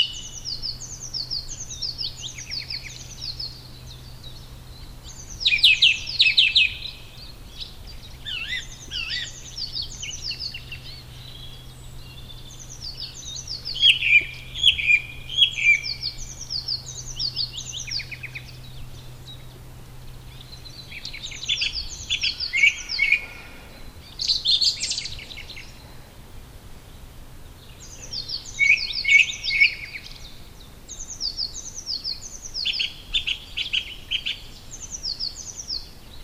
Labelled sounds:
Song Thrush (Turdus philomelos)
- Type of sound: song